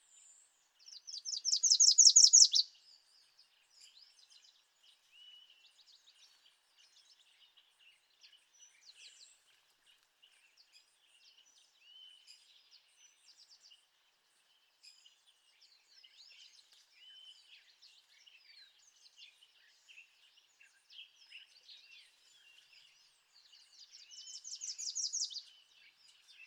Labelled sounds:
Slate-throated Whitestart (Myioborus miniatus)
- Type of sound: song
- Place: Oax, Mex, arroyo Guacamayas, Mexico
- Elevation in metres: 2700
- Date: 2021-06-22 07:30